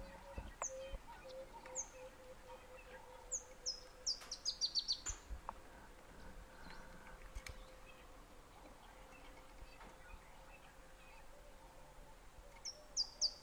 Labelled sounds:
Shelley's Sunbird (Cinnyris shelleyi)
- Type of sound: song